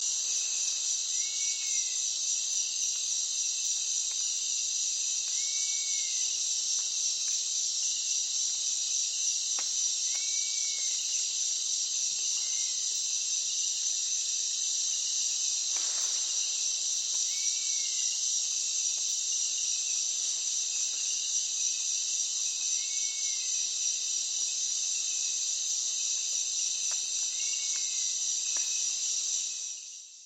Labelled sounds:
Sandy Scops Owl (Otus icterorhynchus)
- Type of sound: song
- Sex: male
- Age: adult
- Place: Mikongo, Lope, Ogooué-Ivindo, Gabon
- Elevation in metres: 420
- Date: 2024-02-11 18:40